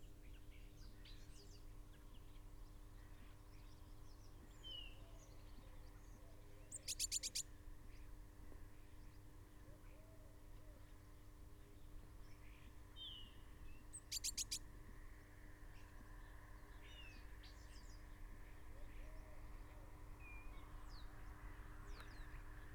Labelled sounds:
Eurasian Blue Tit (Cyanistes caeruleus)
- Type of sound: call